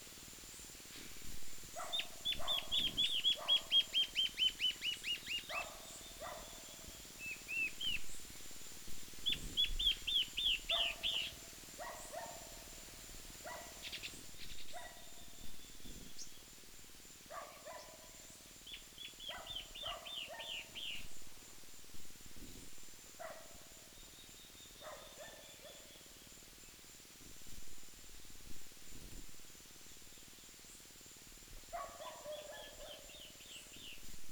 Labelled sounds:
Peruvian Warbling Antbird (Hypocnemis peruviana)
- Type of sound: song